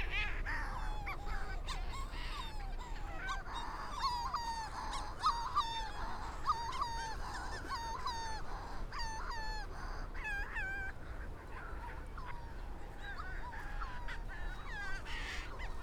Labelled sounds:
Manx Shearwater (Puffinus puffinus)
- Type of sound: call